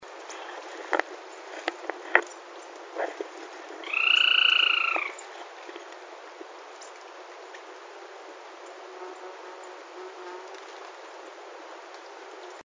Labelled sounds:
Pale-bellied Tapaculo (Scytalopus griseicollis)
- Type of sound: song
- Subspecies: griseicollis
- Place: Vereda Concepcion, Municipio de Guasca, Colombia
- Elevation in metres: 2800
- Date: 2008-12-30 08:00